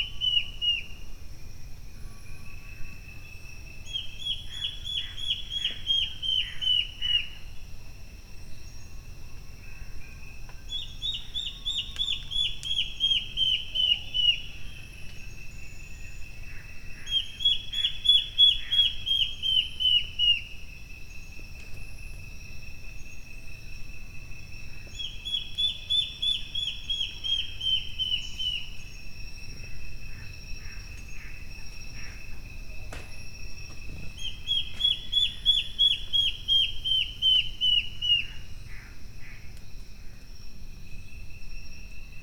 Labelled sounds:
Black-faced Antbird (Myrmoborus myotherinus)
- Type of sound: song